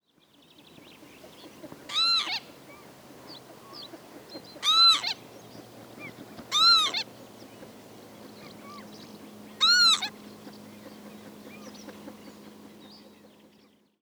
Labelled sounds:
Northern Lapwing (Vanellus vanellus)
- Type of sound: flight call
- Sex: male
- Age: adult
- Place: Bro, Upplands-Bro Municipality, Stockholms län, Sweden
- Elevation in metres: 10
- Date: 2023-05-06 09:00
- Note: Male calling on breeding grounds in flight